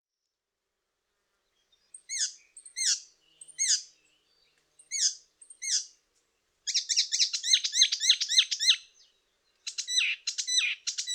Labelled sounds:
Icterine Warbler (Hippolais icterina)
- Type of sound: song
- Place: Hornö, Mörkö, Södermanland, Sweden
- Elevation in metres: 10
- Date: 2023-07-09 09:10
- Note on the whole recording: SNR: 63 dB(ISO/ITU) Recorded: Area and habitat: Grove of deciduous trees next to a bay. Observations: The Icterine warbler heard singing from the canopy of a birch tree. Weather conditions: Partly cloudy. Temperature: 25°C/77°F. Light northwesterly breeze. Sound classification and description: Cramp, S. (ed.) (1992) The Birds of the Western Palearctic, Volume 6: Warblers. Oxford University Press, Oxford. Other discernible species: